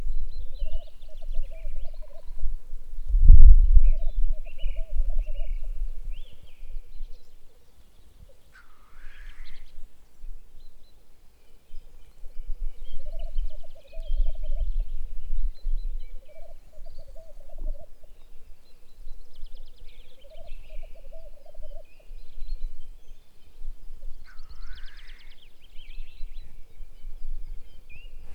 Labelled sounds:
Black Grouse (Lyrurus tetrix)
- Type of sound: song
- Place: Skyttorp-Knypplan area, Uppland, Sweden
- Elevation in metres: 70
- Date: 2020-04-24 05:00